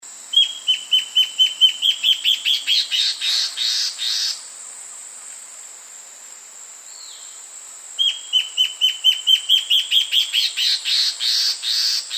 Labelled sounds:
Guianan Warbling Antbird (Hypocnemis cantator)
- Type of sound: song
- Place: Zuid-Para, Para, Suriname
- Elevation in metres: 20
- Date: 2017-11-10 13:44